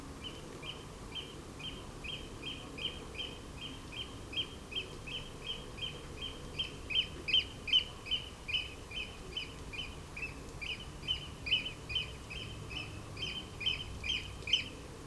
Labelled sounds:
Eurasian Oystercatcher (Haematopus ostralegus)
- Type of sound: flight call, nocturnal flight call
- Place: Neu Wulmstorf (Harburg, Niedersachsen), Germany
- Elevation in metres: 10
- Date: 2020-07-14 23:51